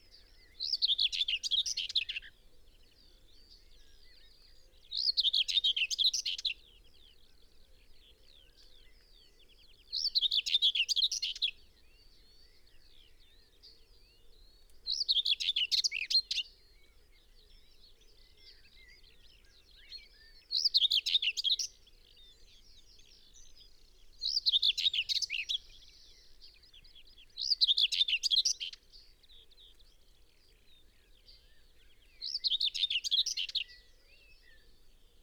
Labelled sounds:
Common Whitethroat (Curruca communis)
- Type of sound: song